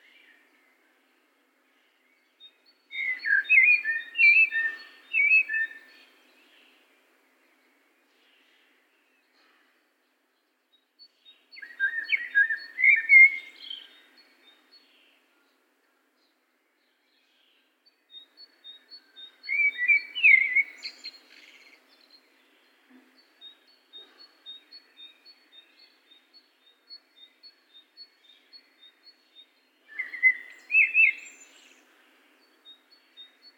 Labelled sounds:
Common Blackbird (Turdus merula)